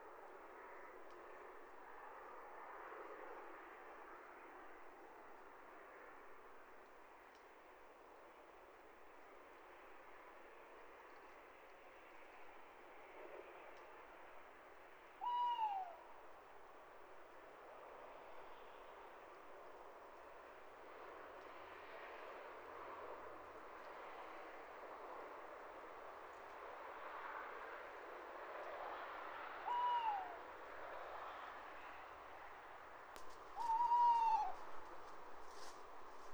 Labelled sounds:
Tawny Owl (Strix aluco)
- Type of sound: song